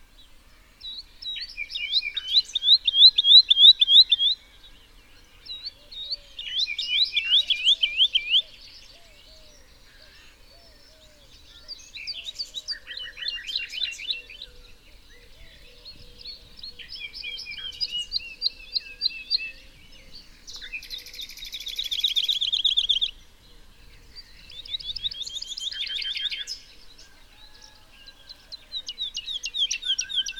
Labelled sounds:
Woodlark (Lullula arborea)
- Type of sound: song